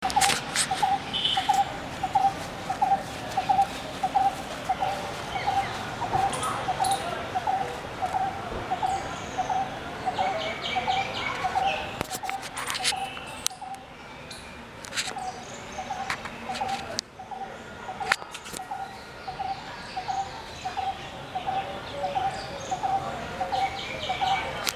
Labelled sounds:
Brown-headed Barbet (Psilopogon zeylanicus)
- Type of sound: song
- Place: Amritsar, Amritsar, Punjab, India
- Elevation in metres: 220
- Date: 2018-02-28 17:00